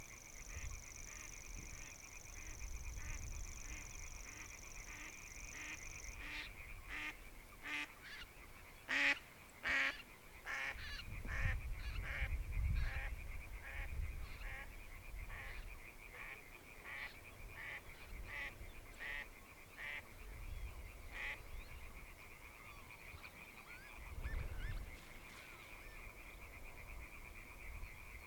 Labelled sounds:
Mallard (Anas platyrhynchos)
- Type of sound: flight call
- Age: adult
- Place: Arrondissement d'Abbeville (near Ponthoile), Somme, Hauts-de-France, France
- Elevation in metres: 0
- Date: 2021-04-27 21:45